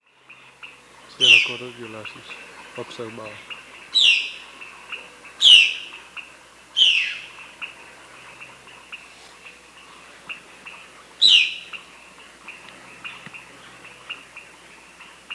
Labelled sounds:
Violaceous Jay (Cyanocorax violaceus)
- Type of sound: call
- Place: Finca La Bretaña, Vereda Guaracuara, San Luis de Palenque, Casanare, Colombia
- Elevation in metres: 190
- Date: 2012-07-08 11:00
- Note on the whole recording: Mata de monte.Reference:OHMJPLDA1040